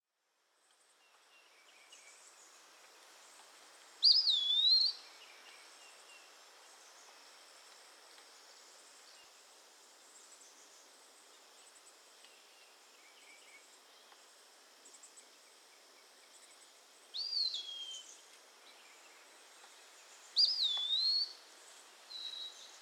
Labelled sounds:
Eastern Wood Pewee (Contopus virens)
- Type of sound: song
- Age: adult
- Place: Skidaway Island, Chatham County, GA USA, United States
- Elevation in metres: 3
- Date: 2021-05-19 08:00
- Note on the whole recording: I try to put up variations of species I have posted before, but I am really just crazy about pewees. I doubt I am alone